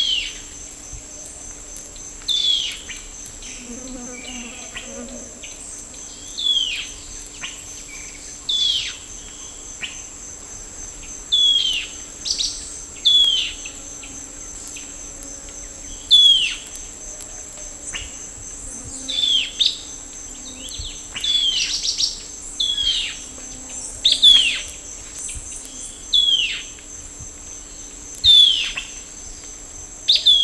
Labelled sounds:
Dot-backed Antbird (Hylophylax punctulatus)
- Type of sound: call